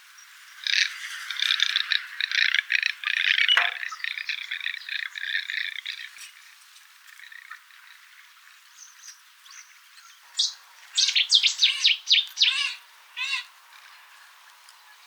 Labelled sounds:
Garganey (Spatula querquedula)
- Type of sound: alarm call, flight call
- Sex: female, male
- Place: Grosseto, Provincia di Grosseto, Toscana, Italy
- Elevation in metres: 0
- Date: 2012-03-19 15:00